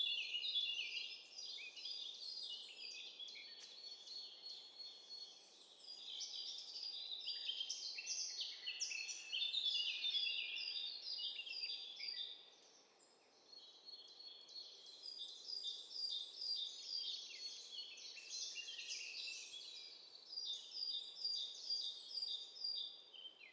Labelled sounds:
Song Thrush (Turdus philomelos)